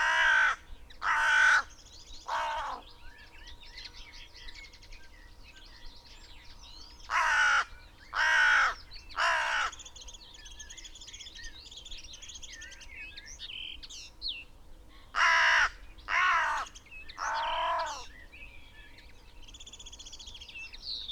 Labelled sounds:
Carrion Crow (Corvus corone)
- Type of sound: call